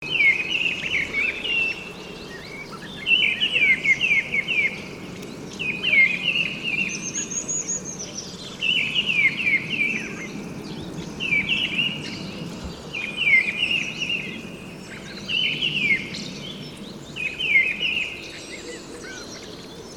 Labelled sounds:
Mistle Thrush (Turdus viscivorus)
- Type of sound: song
- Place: Peillac, Morbihan, Bretagne, France
- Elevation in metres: 70
- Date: 2019-01-20 10:00